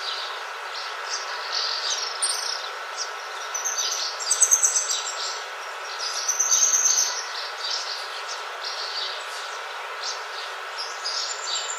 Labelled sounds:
Little Swift (Apus affinis)
- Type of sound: flight call